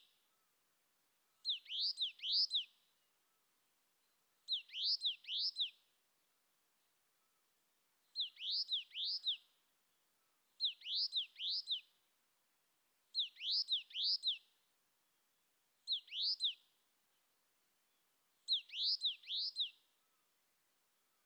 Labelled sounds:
Yellow-bellied Tit (Pardaliparus venustulus)
- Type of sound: song